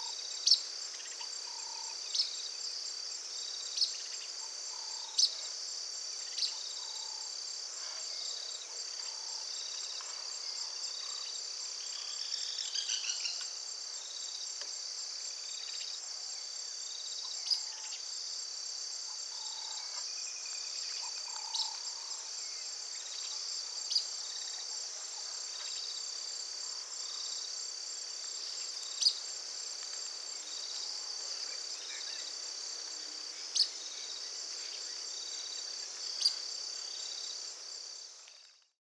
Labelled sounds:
Pied Kingfisher (Ceryle rudis)
- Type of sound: call